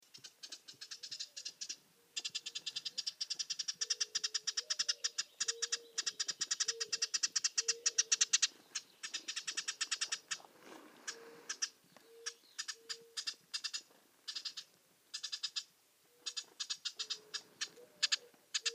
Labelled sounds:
Ruby-crowned Kinglet (Corthylio calendula)
- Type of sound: call
- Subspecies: calendula
- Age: adult
- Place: Round Valley, Chiricahua Mountains, Cochise Co., Arizona, United States
- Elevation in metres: 1300
- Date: 2020-03-29 07:50
- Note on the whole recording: long rattles from a wintering or migrating bird 3-4 m up in a leafless hackberry; best after 0:31